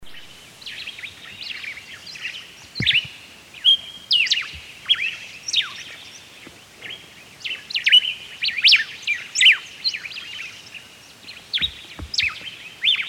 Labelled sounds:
Diuca Finch (Diuca diuca)
- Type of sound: songs of 2-3 birds
- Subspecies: crassirostris
- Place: Potosí: Parinolqui Pampa, Bolivia
- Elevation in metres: 3100
- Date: 1995-04-08 05:40
- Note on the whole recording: Prosopis scrub. Ref.: NK CXIA 634-640